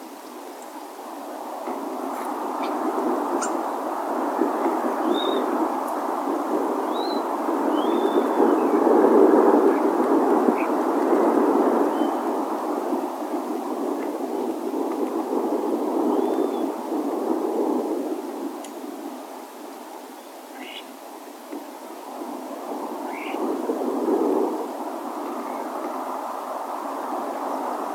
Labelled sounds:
Common Starling (Sturnus vulgaris)